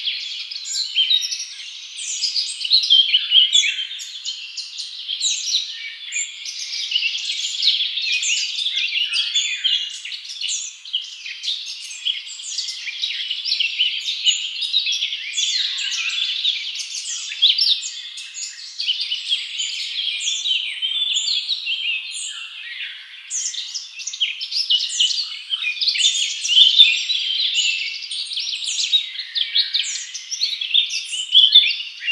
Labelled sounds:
Spotted Flycatcher (Muscicapa striata)
- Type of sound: song